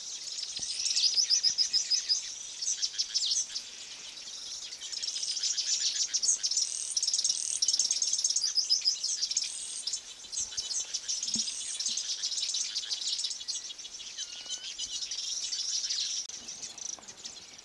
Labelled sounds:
Southern Red Bishop (Euplectes orix)